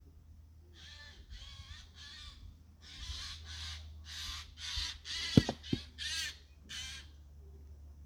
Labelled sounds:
Eurasian Jay (Garrulus glandarius)
- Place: Garden, Poland
- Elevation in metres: 128
- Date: 2022-06-17 11:00
- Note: Bird was near pines in bushes. It was warm and it wasn't windy